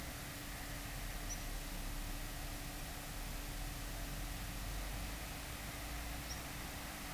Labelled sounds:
Black Redstart (Phoenicurus ochruros)
- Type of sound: call, flight call, nocturnal flight call
- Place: Rochefort, Charente-Maritime, Nouvelle-Aquitaine, France
- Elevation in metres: 10
- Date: 2024-03-18 22:20
- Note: most likely a Black Redstart